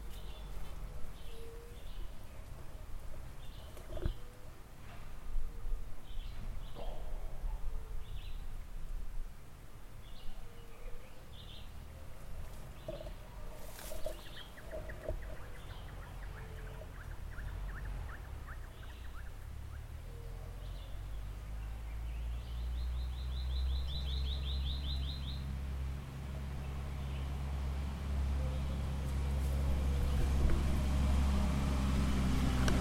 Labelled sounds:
Scrub Greenlet (Hylophilus flavipes)
- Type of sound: song